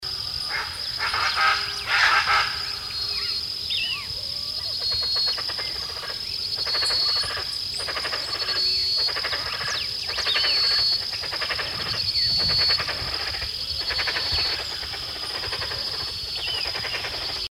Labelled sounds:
Chaco Chachalaca (Ortalis canicollis)
- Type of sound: call, song
- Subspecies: canicollis
- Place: Salta: Quebrada de la Horqueta 1, Argentina
- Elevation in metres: 1021
- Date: 2017-12-09 07:50